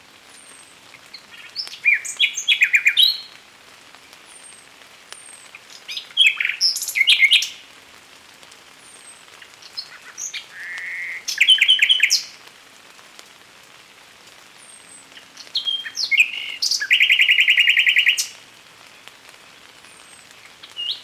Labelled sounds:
Common Nightingale (Luscinia megarhynchos)
- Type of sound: song